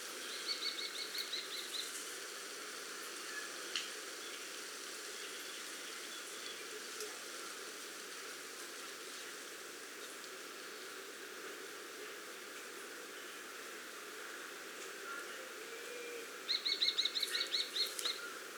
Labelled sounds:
Common Kestrel (Falco tinnunculus)
- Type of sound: flight call
- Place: Montpellier, Hérault, Languedoc-Roussillon, France
- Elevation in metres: 50
- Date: 2020-04-04 10:50